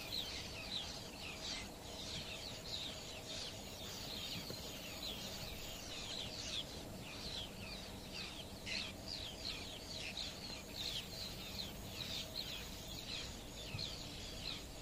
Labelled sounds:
Whiskered Tern (Chlidonias hybrida)